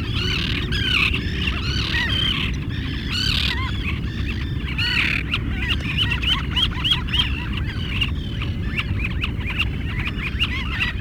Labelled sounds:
Semipalmated Plover (Charadrius semipalmatus)
- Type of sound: call